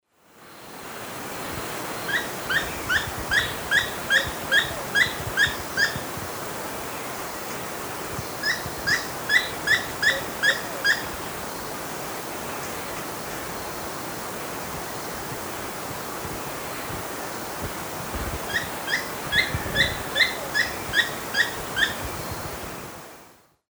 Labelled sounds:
Buff-throated Tody-Tyrant (Hemitriccus rufigularis)
- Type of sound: call
- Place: Napo: km 11.6 Narupa-Loreto road, Ecuador
- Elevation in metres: 1350
- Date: 1996-09-24